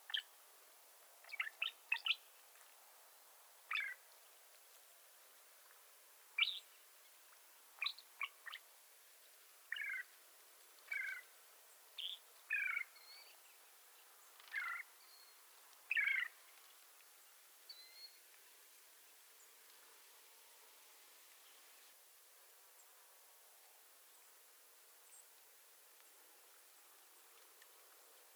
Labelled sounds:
Loggerhead Shrike (Lanius ludovicianus)
- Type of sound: song